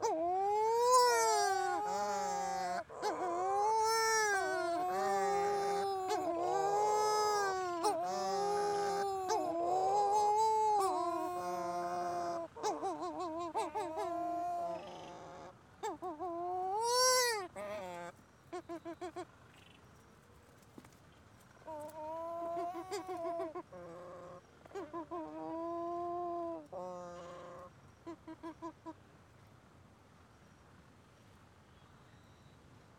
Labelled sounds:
Wedge-tailed Shearwater (Ardenna pacifica)
- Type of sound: call